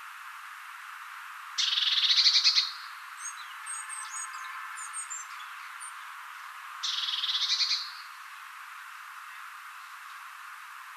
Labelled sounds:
Eurasian Blue Tit (Cyanistes caeruleus)
- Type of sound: call